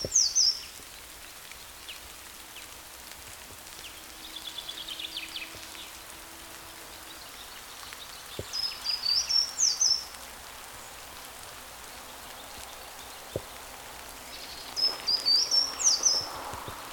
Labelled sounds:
Short-toed Treecreeper (Certhia brachydactyla)
- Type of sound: song